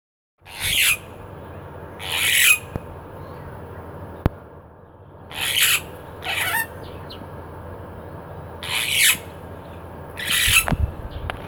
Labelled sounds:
Burchell's Starling (Lamprotornis australis)
- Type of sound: song
- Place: Satara Camp, Kruger National Park (near Kruger Park), Ehlanzeni, Mpumalanga, South Africa
- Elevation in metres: 280
- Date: 2018-02-18 10:00